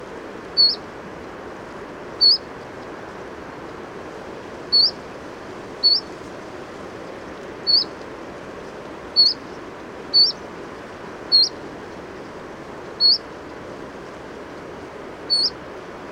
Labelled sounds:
Common Chiffchaff (Phylloscopus collybita)
- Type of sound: call
- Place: Qizilagac, "Little Kizil-Agach", Azerbaijan
- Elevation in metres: -25
- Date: 2012-03-19 15:18